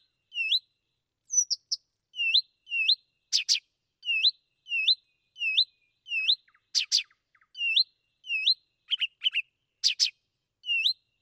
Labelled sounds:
Blyth's Reed Warbler (Acrocephalus dumetorum)
- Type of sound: song